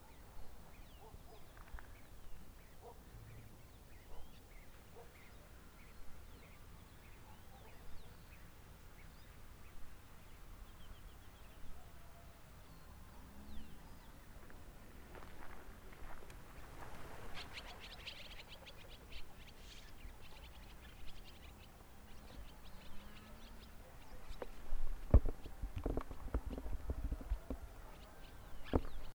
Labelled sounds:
Barn Swallow (Hirundo rustica)
- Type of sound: call